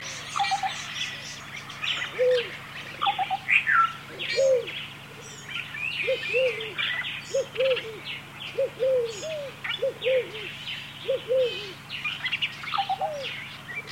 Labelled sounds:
Slate-colored Boubou (Laniarius funebris)
- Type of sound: duet, song
- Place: Ndutu, Tanzania
- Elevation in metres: 1400
- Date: 2011-11-25 07:00
- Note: ZoomH4n Rode videomic